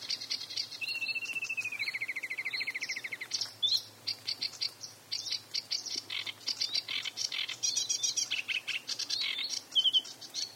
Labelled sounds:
Sedge Warbler (Acrocephalus schoenobaenus)
- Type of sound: song